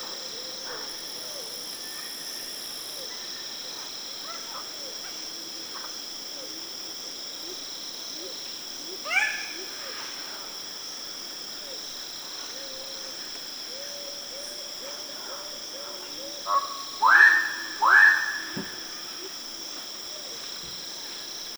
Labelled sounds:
Lesser Bird-of-paradise (Paradisaea minor)
- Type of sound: call